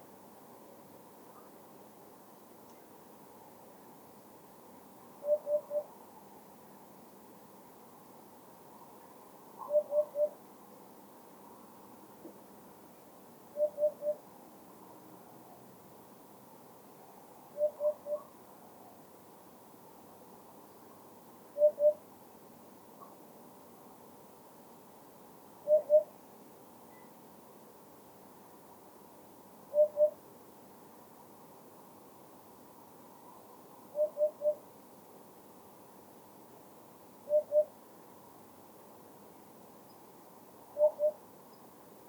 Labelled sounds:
Eurasian Hoopoe (Upupa epops)
- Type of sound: song